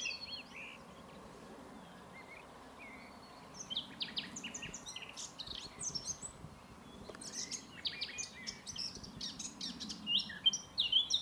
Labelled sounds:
Eurasian Blackcap (Sylvia atricapilla)
- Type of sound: song